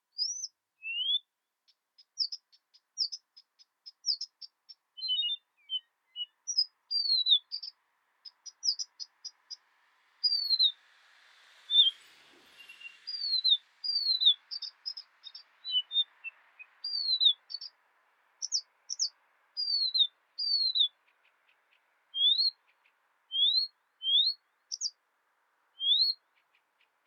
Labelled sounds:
Blyth's Reed Warbler (Acrocephalus dumetorum)
- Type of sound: song